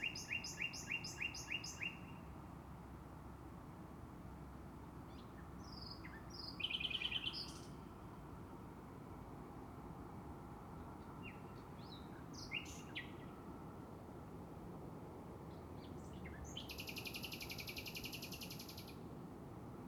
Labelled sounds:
Common Nightingale (Luscinia megarhynchos)
- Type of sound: song